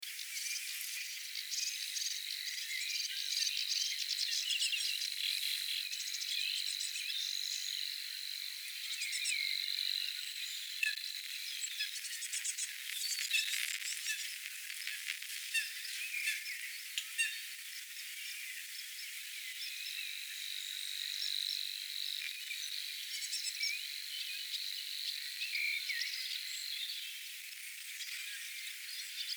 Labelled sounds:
Savi's Warbler (Locustella luscinioides)
- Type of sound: song
- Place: Kijkhut De Gavers (near Harelbeke), West Flanders, Flanders, Belgium
- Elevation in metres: 10
- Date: 2023-04-17 19:53